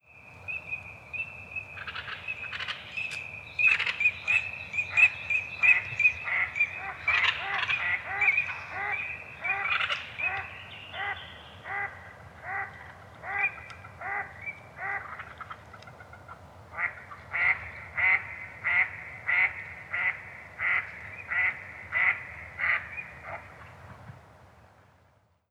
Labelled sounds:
Eurasian Teal (Anas crecca)
- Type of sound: flight call
- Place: Ratuträsket, Robertsfors Ö, Robertsfors Municipality, Västerbotten County, Sweden
- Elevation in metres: 20
- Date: 2022-04-25 04:00